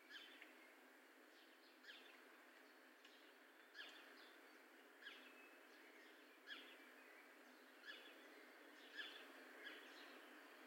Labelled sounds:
Common Blackbird (Turdus merula)
- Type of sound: song